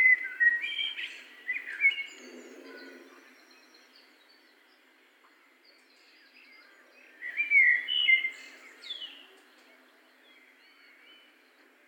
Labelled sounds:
Common Blackbird (Turdus merula)
- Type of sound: song